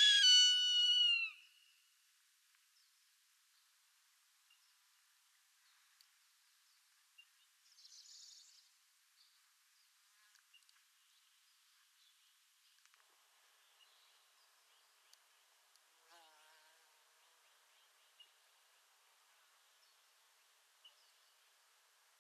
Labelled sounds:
Zone-tailed Hawk (Buteo albonotatus)
- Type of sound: call